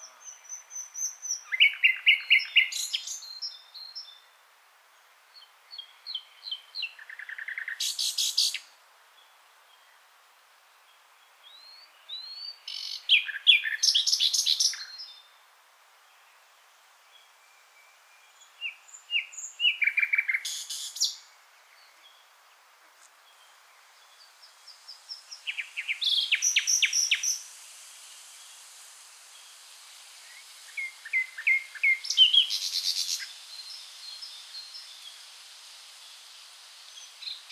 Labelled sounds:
Common Nightingale (Luscinia megarhynchos)
- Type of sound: song